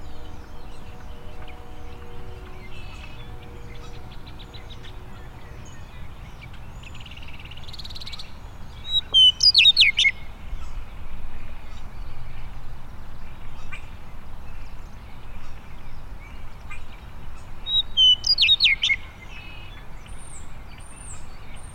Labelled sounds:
Western Meadowlark (Sturnella neglecta)
- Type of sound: song